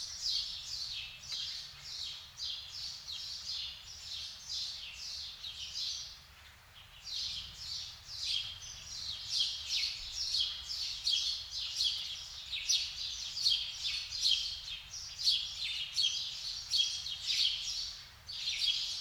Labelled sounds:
House Sparrow (Passer domesticus)
- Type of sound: call